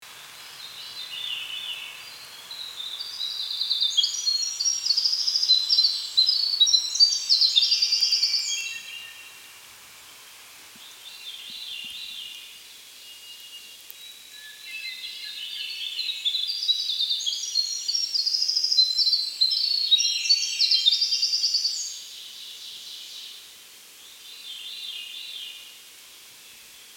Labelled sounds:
Winter Wren (Troglodytes hiemalis)
- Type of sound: song
- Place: North Shore, Madeline Island, Ashland, Wisconsin, United States
- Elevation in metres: 200
- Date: 2013-06-21 20:43
- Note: Singing from flooded woodland at edge of cleared yard at sundown